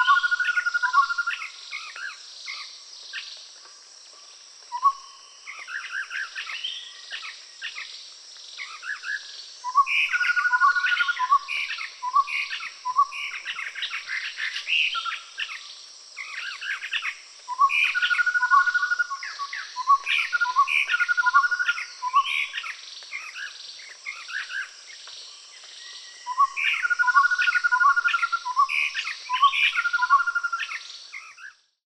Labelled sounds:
Chestnut-rumped Babbler (Stachyris maculata)
- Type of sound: song